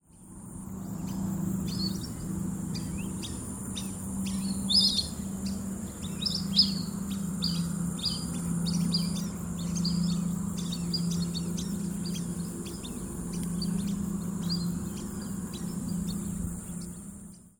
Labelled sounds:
Lesser Whistling Duck (Dendrocygna javanica)
- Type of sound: flight call
- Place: Kuala Rompin, Pahang, Malaysia
- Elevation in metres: 10
- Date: 2022-12-01 15:30